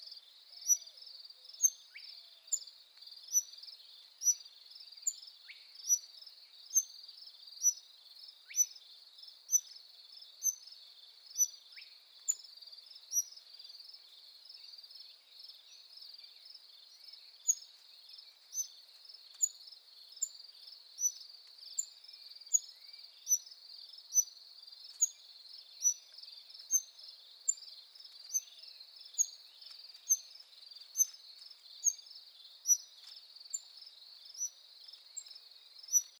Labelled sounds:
Blue-throated Mountaingem (Lampornis clemenciae)
- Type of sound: song